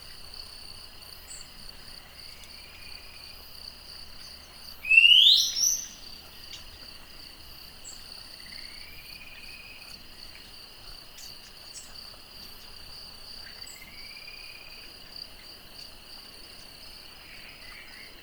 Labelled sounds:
Chestnut-capped Piha (Lipaugus weberi)
- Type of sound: song